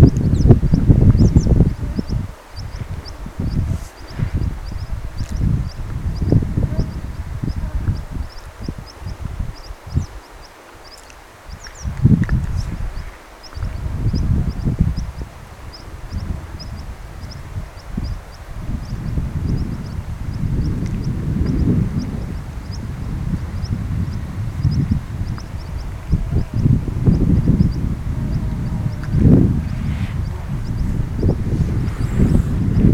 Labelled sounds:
Buff-bellied Pipit (Anthus rubescens)